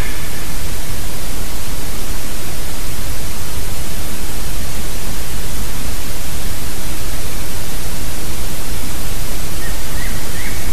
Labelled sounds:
White-tailed Eagle (Haliaeetus albicilla)